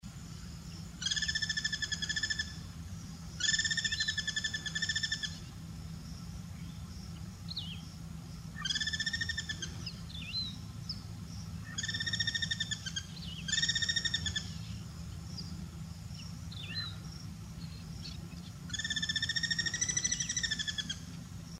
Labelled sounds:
Guira Cuckoo (Guira guira)
- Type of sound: song
- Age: adult
- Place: Ilha do Lisboa, Mundaú Lagoon, Maceió, Alagoas, Brazil
- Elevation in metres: 0
- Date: 2021-05-05 08:30